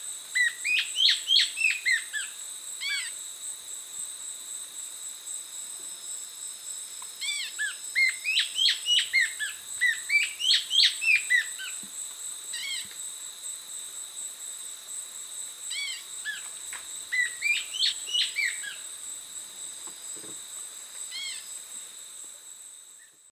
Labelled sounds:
Amazonian Streaked Antwren (Myrmotherula multostriata)
- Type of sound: stereotyped call